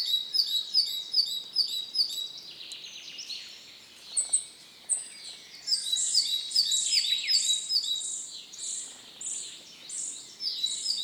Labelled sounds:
Great Tit (Parus major)
- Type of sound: song